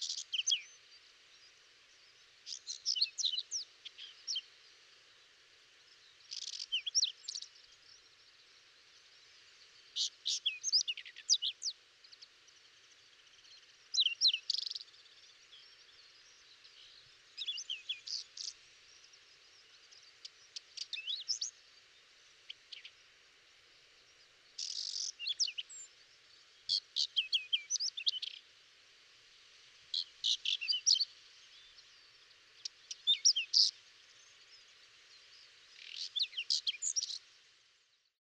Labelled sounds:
Whinchat (Saxicola rubetra)
- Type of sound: song